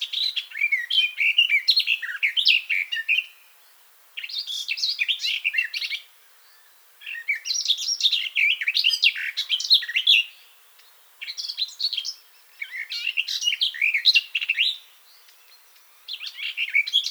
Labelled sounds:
Garden Warbler (Sylvia borin)
- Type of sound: song